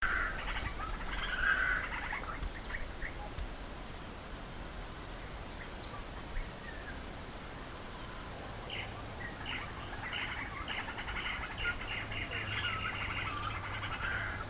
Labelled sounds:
Black Crake (Zapornia flavirostra)
- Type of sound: duet
- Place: Camdeboo Local Municipality (near Graaff-Reinet), Western District, Eastern Cape, South Africa
- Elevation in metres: 700
- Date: 2020-10-30 08:30